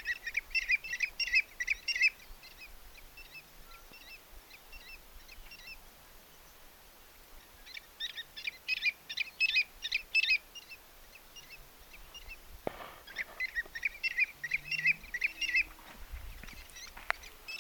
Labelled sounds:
Orange River Francolin (Scleroptila gutturalis)
- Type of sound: call